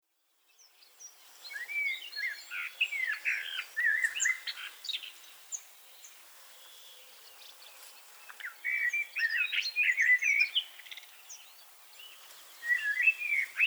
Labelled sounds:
Common Blackbird (Turdus merula)
- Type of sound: song
- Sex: male
- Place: Helgøya, Ringsaker, Hedmark, Norway
- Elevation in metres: 280
- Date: 2018-04-25 14:00